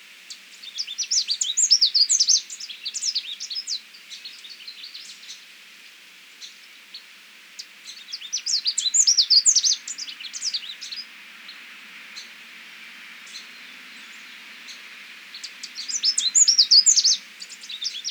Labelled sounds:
Canada Warbler (Cardellina canadensis)